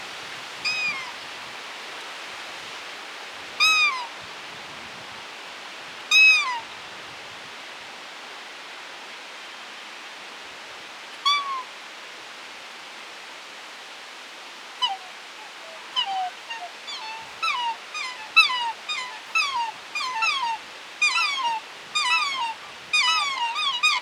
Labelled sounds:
Black Swan (Cygnus atratus)
- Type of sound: call
- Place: Trappes, Yvelines, Île-de-France, France
- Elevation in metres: 160
- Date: 2020-09-26 07:30
- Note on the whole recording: Feral population, now considered as belonging to French avifauna